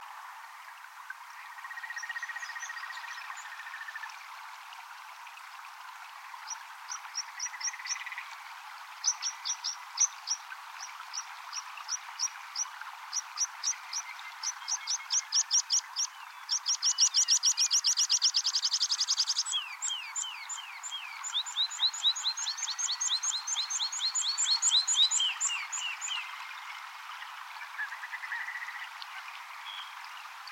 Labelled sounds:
Meadow Pipit (Anthus pratensis)
- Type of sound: flight call, song
- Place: Tromsø, Troms, Norway
- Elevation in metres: 0
- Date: 2017-05-17 06:00